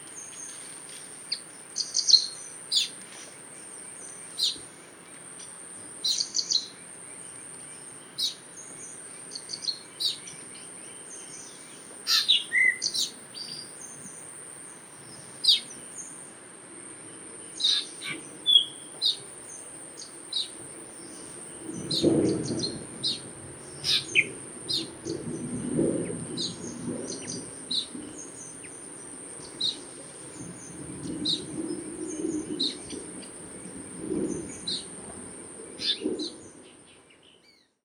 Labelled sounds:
Golden-fronted Leafbird (Chloropsis aurifrons)
- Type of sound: call
- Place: Keezhanthoor, Idukki, Kerala, India
- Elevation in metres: 550
- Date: 2022-07-23 17:30